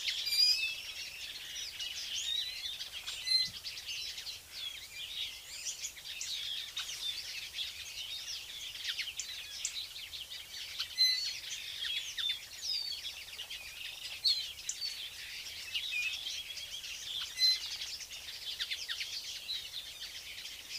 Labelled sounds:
Common Linnet (Linaria cannabina)